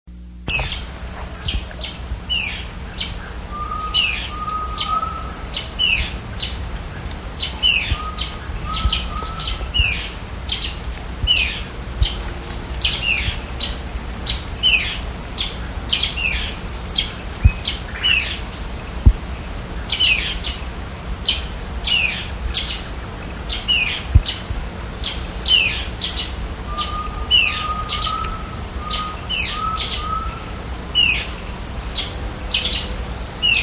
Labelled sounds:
Band-tailed Antbird (Hypocnemoides maculicauda)
- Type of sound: call
- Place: Fazenda Santa Teresa, Rio Pixiam, MT, Brazil
- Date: 2002-06-05 11:55